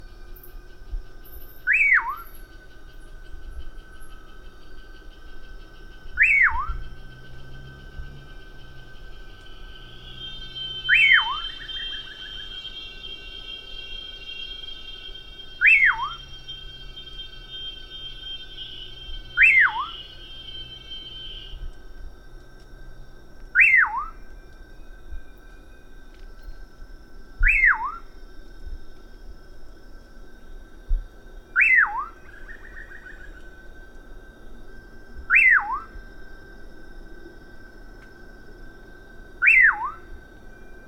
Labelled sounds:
Pauraque (Nyctidromus albicollis)
- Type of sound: song
- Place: Serra dos Carajás. Grota Funda road, Brazil
- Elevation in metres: 240
- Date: 2021-08-17 05:30